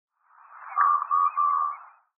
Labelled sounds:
Common Merganser (Mergus merganser)
- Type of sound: song
- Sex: male
- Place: Arrondissement de Bar-sur-Aube (near Radonvilliers), Aube, Grand Est, France
- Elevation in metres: 140
- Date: 2022-01-01 08:00